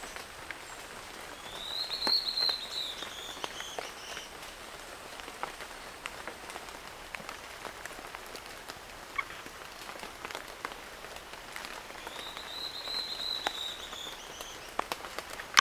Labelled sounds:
Spotted Antbird (Hylophylax naevioides)
- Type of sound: song